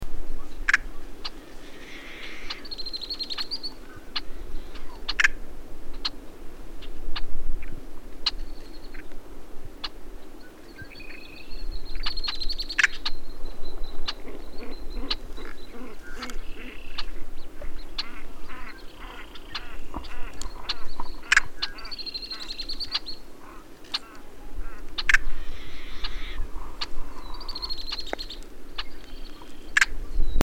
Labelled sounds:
Yellow-headed Blackbird (Xanthocephalus xanthocephalus)
- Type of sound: call
- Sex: male
- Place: 3 km south of Fishing Lake, SK, Canada
- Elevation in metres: 3
- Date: 2013-06-04 18:43